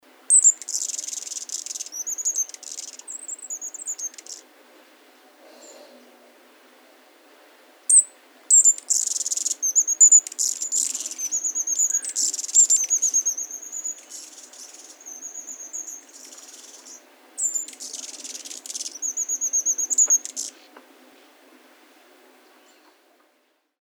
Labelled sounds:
Green-backed Firecrown (Sephanoides sephaniodes)
- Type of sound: call, duet, song
- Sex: female, male
- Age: adult
- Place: Quintero, Valparaiso, Valparaíso, Chile
- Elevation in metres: 70
- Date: 2021-03-06 09:00